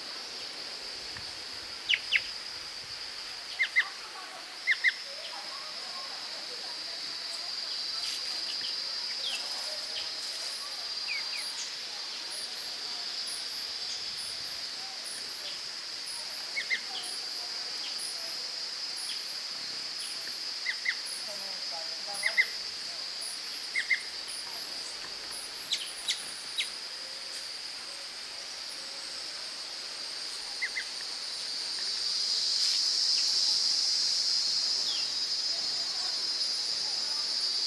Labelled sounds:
Rufous-margined Antwren (Herpsilochmus rufimarginatus)